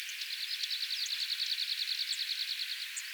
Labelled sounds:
Arctic Warbler (Phylloscopus borealis)
- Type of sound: song
- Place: Baikal Ringing Station, Tankhoy, Irkutsk, Russian Federation
- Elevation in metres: 440
- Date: 2018-06-07 06:22